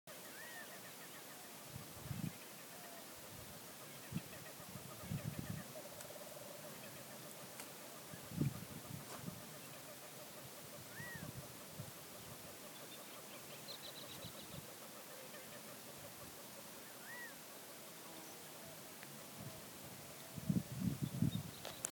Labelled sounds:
Lesser Nighthawk (Chordeiles acutipennis)
- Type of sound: call, flight call
- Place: Cibola National Wildlife Refuge, Cibola, Arizona, United States
- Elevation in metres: 70
- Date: 2013-06-10 07:00
- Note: Flushed a male and female from a ground perch in fairly low density stand of mesquite. Only one (not sure if M or F) of them appeared to be making this series of vocalizations as the pair flew around nearby